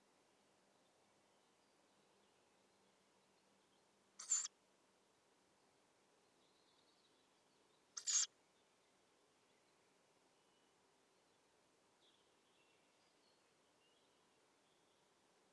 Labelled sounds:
Tawny Owl (Strix aluco)
- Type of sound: begging call